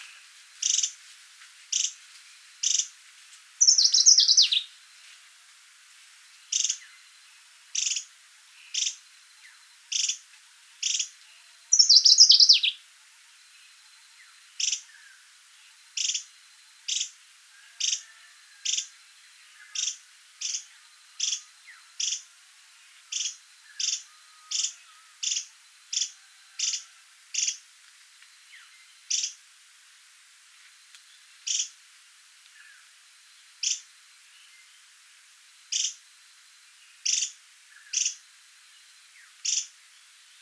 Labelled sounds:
Slaty-bellied Tesia (Tesia olivea)
- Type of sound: call, song
- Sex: male
- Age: adult
- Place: Tinsukia (near Digboi), Upper Assam Division, Assam, India
- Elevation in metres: 190
- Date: 2024-02-10 08:00
- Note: many calls and two strophes of song